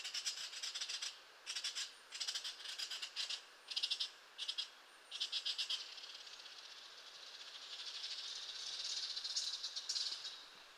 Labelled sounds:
Grey-barred Wren (Campylorhynchus megalopterus)
- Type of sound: call